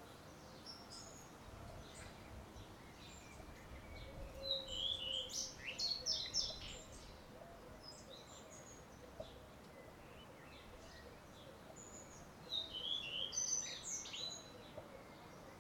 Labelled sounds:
Common Redstart (Phoenicurus phoenicurus)
- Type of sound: song